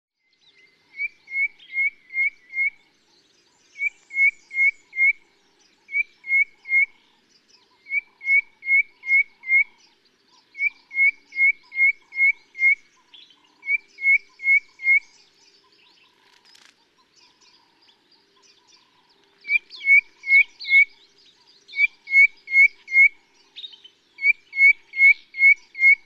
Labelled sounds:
Cape Batis (Batis capensis)
- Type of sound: song
- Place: Paarl Mountain area, Paarl, Western Cape, South Africa
- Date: 2017-09-17 08:00